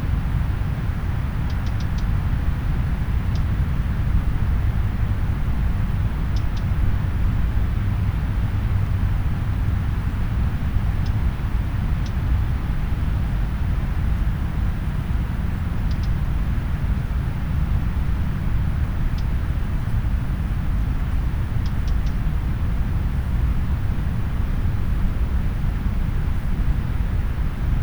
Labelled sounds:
Lesser Whitethroat (Curruca curruca)
- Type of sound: call